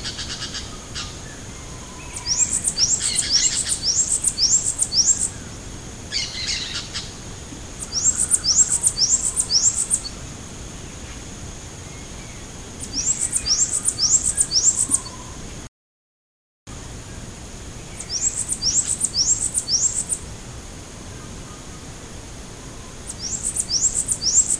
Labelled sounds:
Bananaquit (Coereba flaveola)